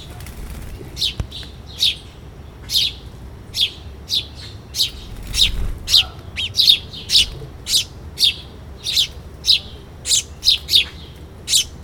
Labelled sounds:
House Sparrow (Passer domesticus)
- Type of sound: call